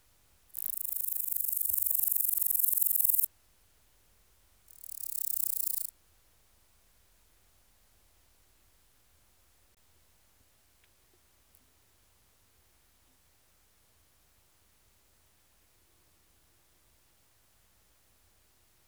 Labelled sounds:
Omocestus haemorrhoidalis
- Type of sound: calling song, rivalry song
- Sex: male
- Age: adult
- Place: Eschede, Military grounds Rheinmetall, Germany
- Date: 1993-09-01
- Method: studio recording
- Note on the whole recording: 2 males, Calling and rivalry song, 25,5°C